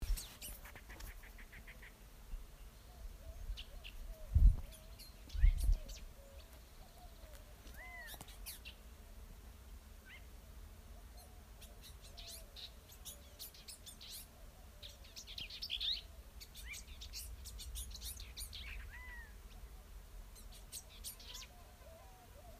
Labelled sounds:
Bell's Vireo (Vireo bellii)
- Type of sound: song
- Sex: male
- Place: Winterhaven, Imperial County, California, United States
- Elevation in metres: 50
- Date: 2016-05-30 09:30
- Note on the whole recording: Singing kind of a sputtery, mumbling song at first and then transitioning into typical song. Another BEVI, either its mate or a dependent young was present nearby. About 15' from me in dense tamarisk